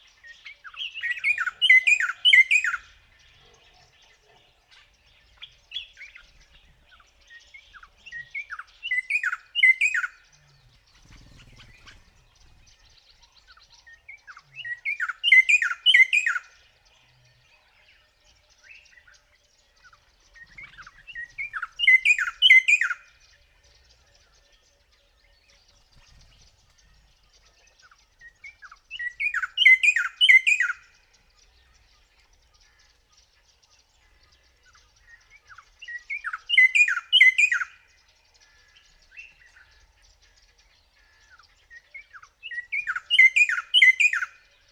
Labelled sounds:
White-browed Robin-Chat (Cossypha heuglini)
- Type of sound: song